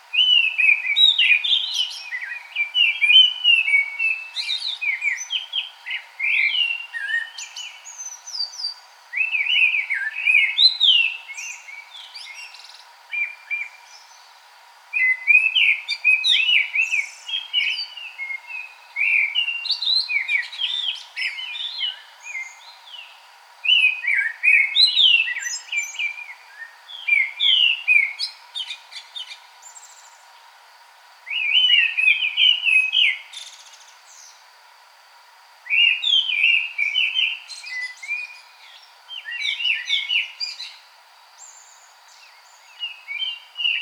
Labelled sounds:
Grey-winged Blackbird (Turdus boulboul)
- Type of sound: dawn song